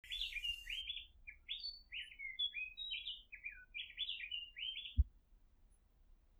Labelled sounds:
Grey-breasted Wood Wren (Henicorhina leucophrys)
- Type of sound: song
- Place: University of Georgia, Costa Rica
- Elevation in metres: 1100
- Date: 2017-09-06 15:00